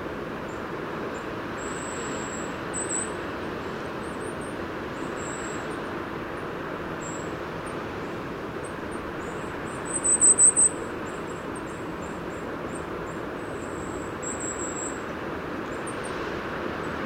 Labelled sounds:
Goldcrest (Regulus regulus)
- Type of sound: call